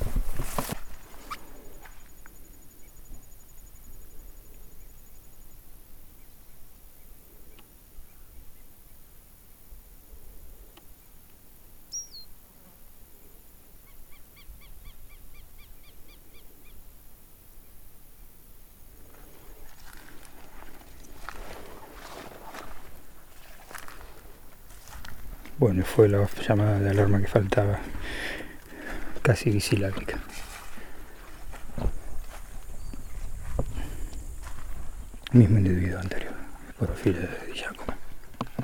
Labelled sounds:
Ibera Seedeater (Sporophila digiacomoi)
- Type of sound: song